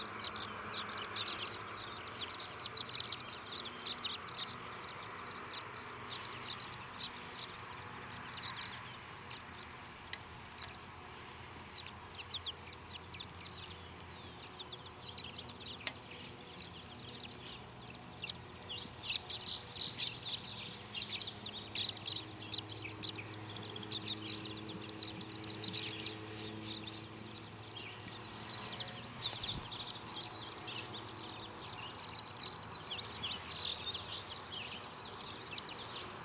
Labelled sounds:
Buff-bellied Pipit (Anthus rubescens)
- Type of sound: call, flight call
- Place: Woodmont Orchard Hollis, Hillsborough County, New Hampshire, United States
- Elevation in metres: 120
- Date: 2021-05-21 10:00